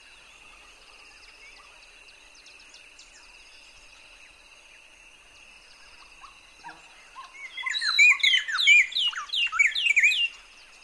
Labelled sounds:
White-browed Robin-Chat (Cossypha heuglini)